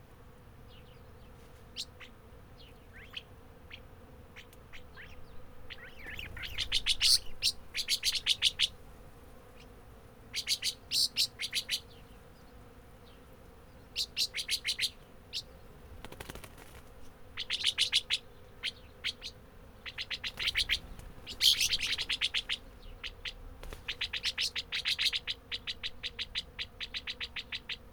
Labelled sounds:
Rosy Starling (Pastor roseus)
- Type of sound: call
- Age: juvenile
- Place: Valensole, Alpes-de-Haute-Provence, Provence-Alpes-Côte d'Azur, France
- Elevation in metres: 600
- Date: 2020-07-17 09:00